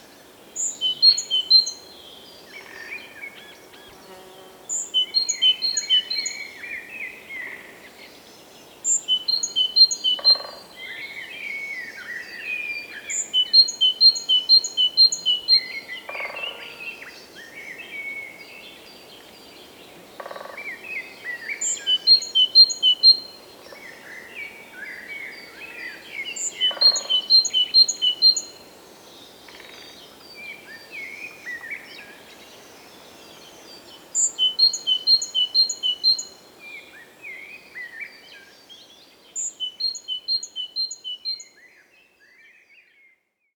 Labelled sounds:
Great Tit (Parus major)
- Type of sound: song